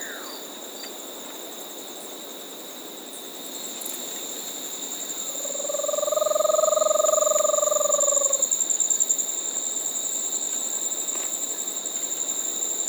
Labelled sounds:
Eastern Screech Owl (Megascops asio)
- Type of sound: song